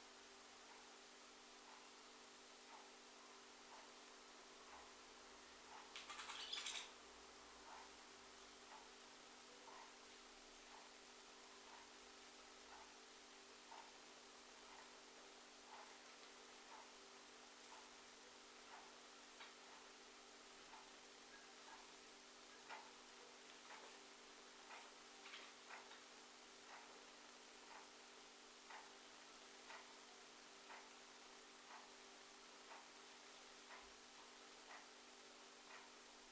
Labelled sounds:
Barn Swallow (Hirundo rustica)